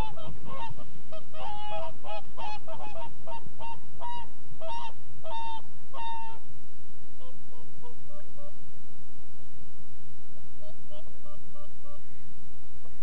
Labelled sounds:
Whooper Swan (Cygnus cygnus)
- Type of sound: nocturnal flight call